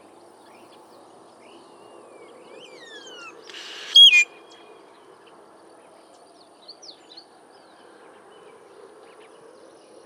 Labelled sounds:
Great-tailed Grackle (Quiscalus mexicanus)